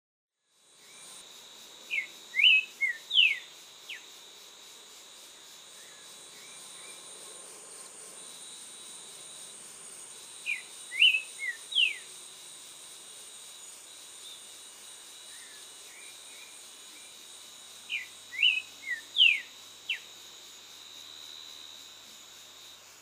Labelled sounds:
Streaked Saltator (Saltator striatipectus)
- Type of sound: song
- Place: Reserva Natural Agua fría, Martinica parte baja, Ibagué, Tolima, Colombia
- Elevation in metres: 1200
- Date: 2017-07-17 16:21